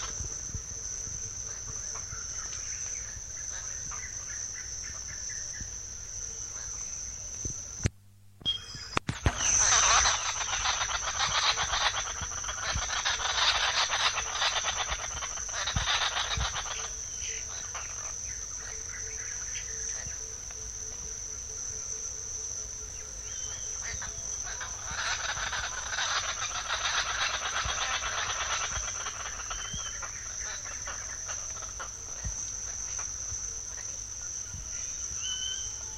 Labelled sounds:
Capuchin Babbler (Turdoides atripennis)
- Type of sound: song?